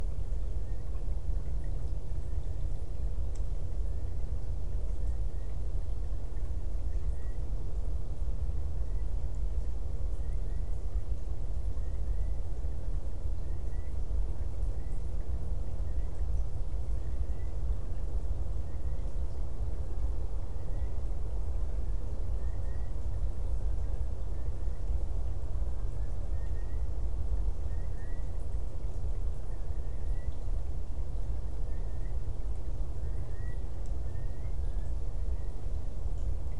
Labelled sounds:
Eurasian Curlew (Numenius arquata)
- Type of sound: nocturnal flight call
- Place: Hatchmere, United Kingdom
- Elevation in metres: 70
- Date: 2020-04-01 21:00